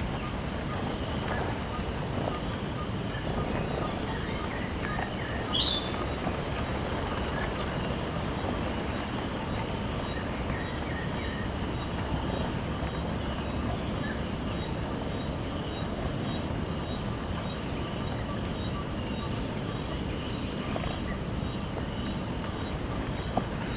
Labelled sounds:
Sombre Greenbul (Andropadus importunus)
- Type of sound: call